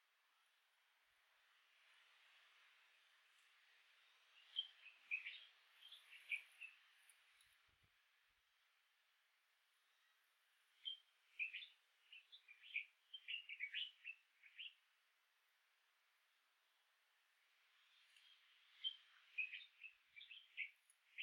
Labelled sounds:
Common Bulbul (Pycnonotus barbatus)
- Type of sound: song